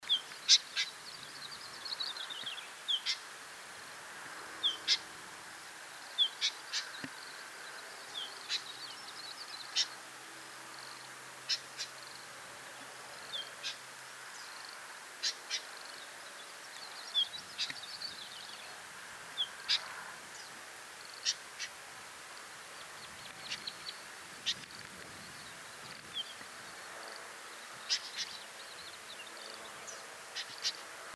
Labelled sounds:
Familiar Chat (Oenanthe familiaris)
- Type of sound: call
- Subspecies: familiaris
- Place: St Lowry's Pass, Western Cape, South Africa
- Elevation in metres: 500
- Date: 2019-10-19 06:49